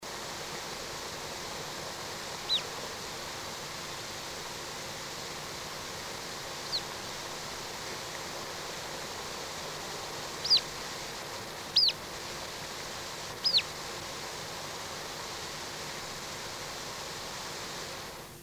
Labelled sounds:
Puna Miner (Geositta punensis)
- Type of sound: call
- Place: Moquegua: Pampa de Titijones, Peru
- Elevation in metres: 4663
- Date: 1983-07-22